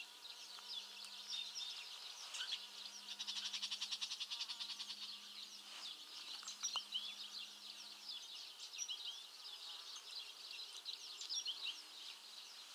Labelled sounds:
Woodchat Shrike (Lanius senator)